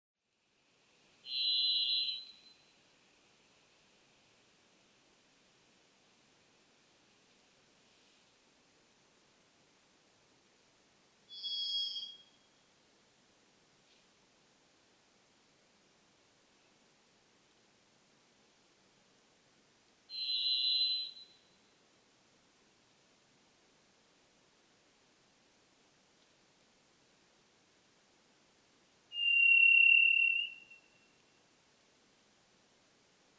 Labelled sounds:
Varied Thrush (Ixoreus naevius)
- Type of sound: song
- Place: La Push, WA, United States
- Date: 2012-07-19 09:00